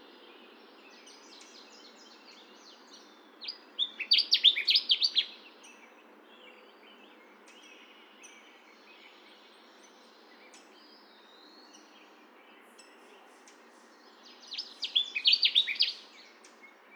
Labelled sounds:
Connecticut Warbler (Oporornis agilis)
- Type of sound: song